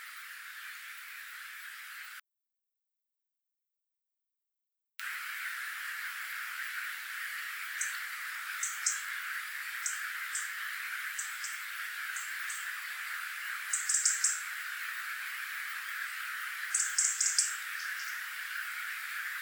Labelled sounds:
European Robin (Erithacus rubecula)
- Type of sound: call